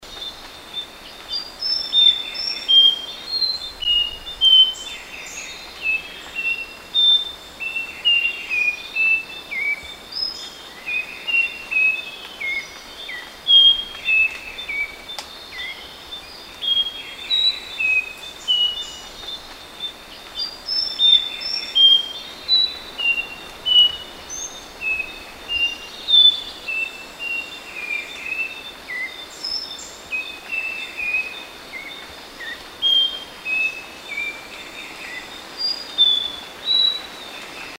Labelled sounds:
Northern Nightingale-Wren (Microcerculus philomela)
- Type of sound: song
- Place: Las Heliconias Lodge, Volcan Tenorio, Alajuela, Costa Rica
- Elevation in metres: 550
- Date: 2014-01-12 09:00